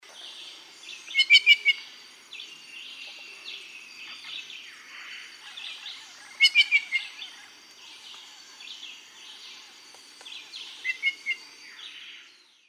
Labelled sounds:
Pale-breasted Thrush (Turdus leucomelas)
- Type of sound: call
- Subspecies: albiventer
- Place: Mata do Crasto, Município de Santa Luzia do Itanhy, Sergipe, Brazil
- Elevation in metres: 10
- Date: 2001-11-10 05:10
- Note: Road between Sta. Luzia do Itanhi and Crasto. Edge of humid forest on white sand. This is Call C in our DVD-ROM 'Birds of Brazil'